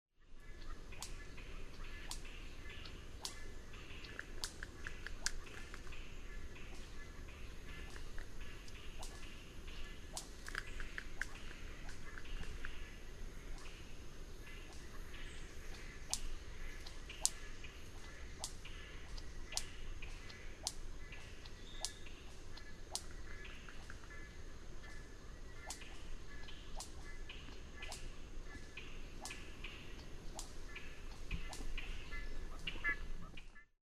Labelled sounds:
Chestnut Wattle-eye (Platysteira castanea)
- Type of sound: call
- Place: Royal Mile Budongo forest, Uganda
- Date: 2022-06-19 11:00